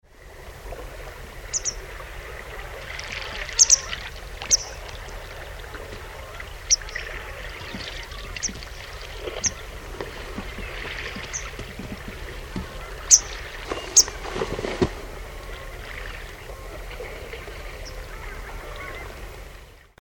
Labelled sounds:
Grey Wagtail (Motacilla cinerea)
- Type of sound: flight call
- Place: Senneby Haken, Norrtälje Municipality, Stockholms län, Sweden
- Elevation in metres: 0
- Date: 2022-03-20 08:40